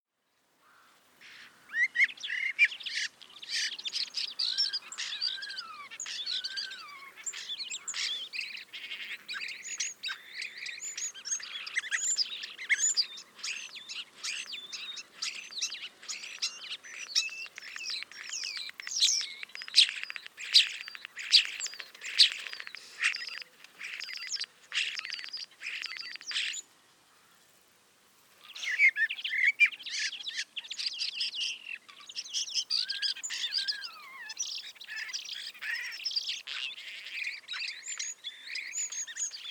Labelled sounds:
Common Starling (Sturnus vulgaris)
- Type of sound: song
- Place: Tiszafüred, Tiszafüred District, Jász-Nagykun-Szolnok, Hungary
- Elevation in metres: 90
- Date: 2021-07-10 6:49